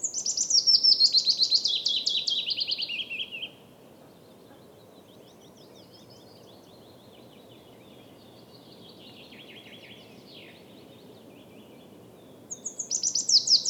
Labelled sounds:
Willow Warbler (Phylloscopus trochilus)
- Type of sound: song